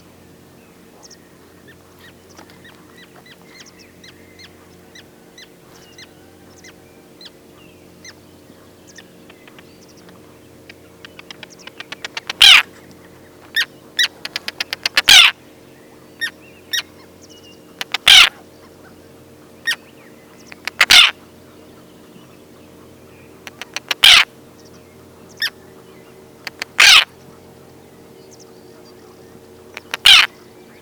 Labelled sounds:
Common Tern (Sterna hirundo)